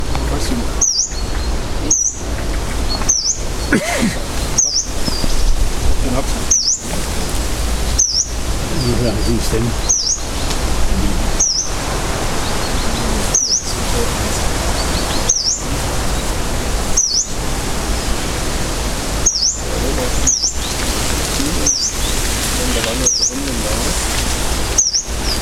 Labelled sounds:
Yellow-browed Warbler (Phylloscopus inornatus)
- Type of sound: call
- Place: Ho Sommerhusområde, Region of Southern Denmark, Denmark
- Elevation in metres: 2
- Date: 2022-10-16 11:00